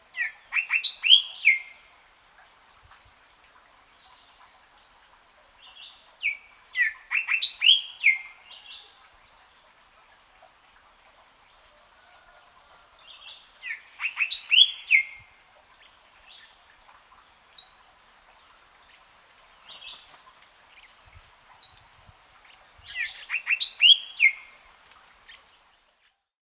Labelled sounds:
Olivaceous Saltator (Saltator olivascens)
- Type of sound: song